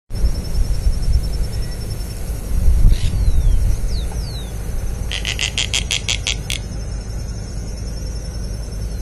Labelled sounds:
Snail Kite (Rostrhamus sociabilis)
- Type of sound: song
- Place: Laguna del Diario, Maldonado, Uruguay
- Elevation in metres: 10
- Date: 2014-12-11 17:30